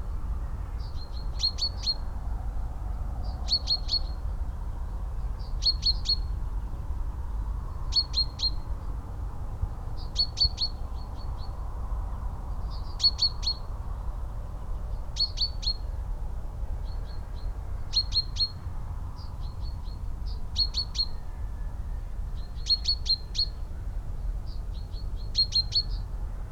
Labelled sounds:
Common Chaffinch (Fringilla coelebs)